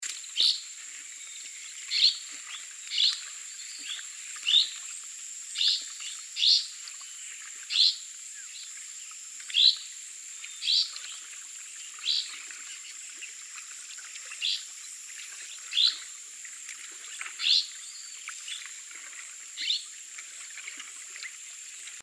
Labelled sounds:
White-winged Swallow (Tachycineta albiventer)
- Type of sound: call
- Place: Sacha Lodge, Sucumbios, Ecuador
- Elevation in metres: 250
- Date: 2009-02-24 16:25
- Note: Natural vocalizations from 5 perched birds about 6m up above edge of cocha